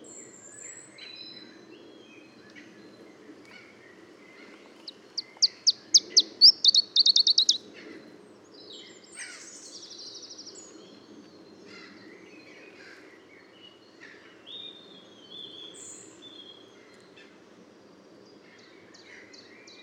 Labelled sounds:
Iberian Chiffchaff (Phylloscopus ibericus)
- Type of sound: song